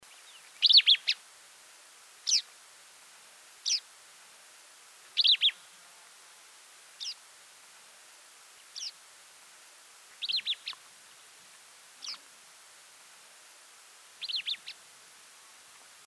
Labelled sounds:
Pied Wheatear (Oenanthe pleschanka)
- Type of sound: song
- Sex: male
- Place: Khustain Nuruu National Park, Argalant, Töv, Mongolia
- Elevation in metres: 1600
- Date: 2018-06-18 07:50